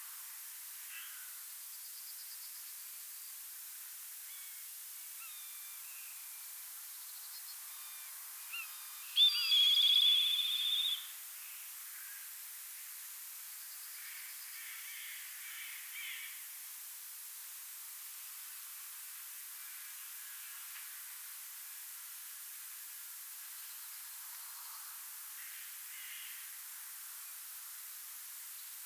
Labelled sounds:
Black Kite (Milvus migrans)